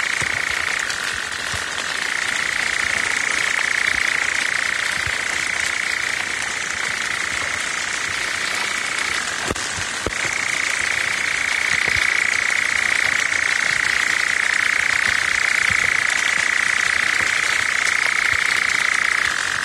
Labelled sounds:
European Nightjar (Caprimulgus europaeus)
- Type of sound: song